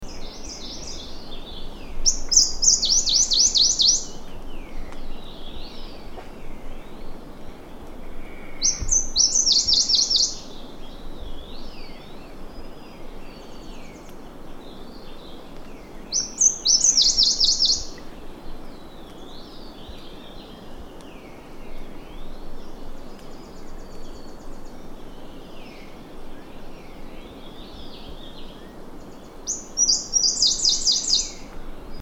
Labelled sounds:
Claudia's Leaf Warbler (Phylloscopus claudiae)
- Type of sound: song
- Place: Labahe National Nature Reserve, China
- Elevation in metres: 2800
- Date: 2012-06-04 09:15